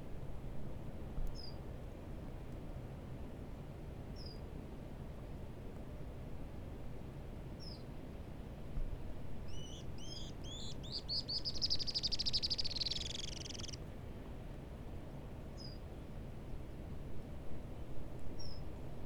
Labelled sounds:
Line-fronted Canastero (Asthenes urubambensis)
- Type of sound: song